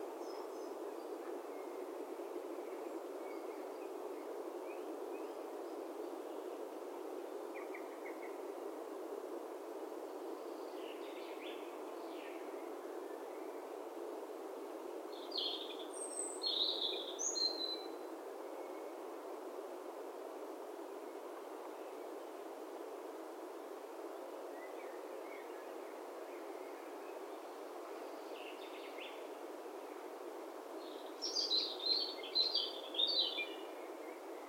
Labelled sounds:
European Robin (Erithacus rubecula)
- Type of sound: song